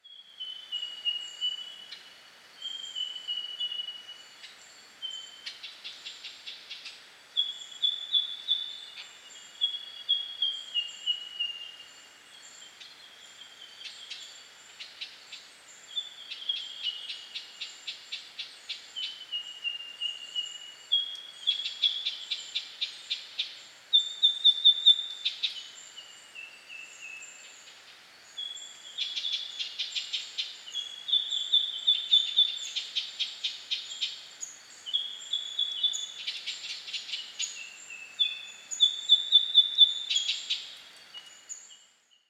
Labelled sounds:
Eastern Yellow Robin (Eopsaltria australis)
- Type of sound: call
- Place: Royal National Park, New South Wales, Australia
- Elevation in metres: 100
- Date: 2012-10-18 06:00
- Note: calls at dawn